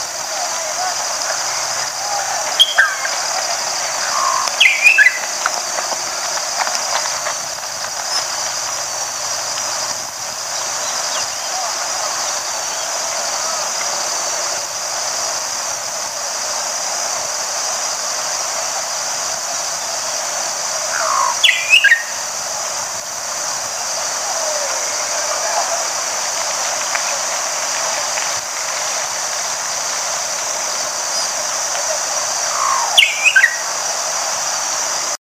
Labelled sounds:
Solitary Cacique (Cacicus solitarius)
- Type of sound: song